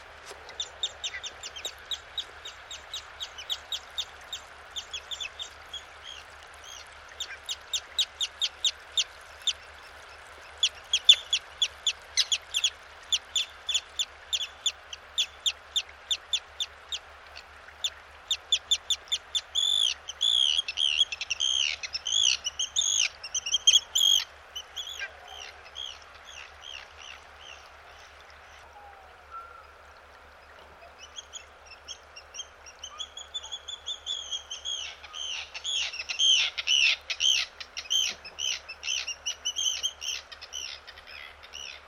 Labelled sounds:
Arctic Tern (Sterna paradisaea)
- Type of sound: call, flight call
- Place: Ny-Ålesund, Svalbard, Norway
- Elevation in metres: 10
- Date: 2014-07-07 21:00